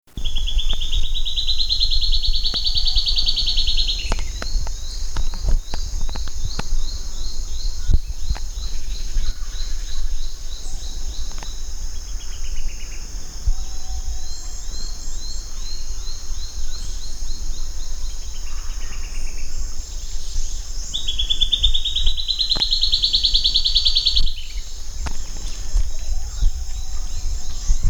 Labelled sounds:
Silvered Antbird (Sclateria naevia)
- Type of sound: song
- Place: Pantiacolla Lodge, Manu, Madre de Dios, Peru
- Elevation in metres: 350
- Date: 2003-09-08